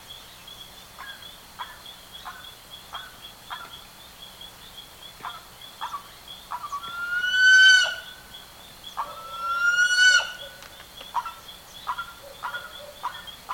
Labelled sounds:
Cauca Guan (Penelope perspicax)
- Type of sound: song